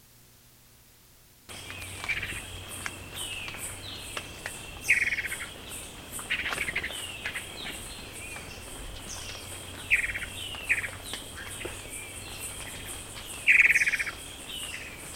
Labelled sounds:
Bicolored Antvireo (Dysithamnus occidentalis)
- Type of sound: song
- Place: Apía, Risaralda, Colombia
- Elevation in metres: 2200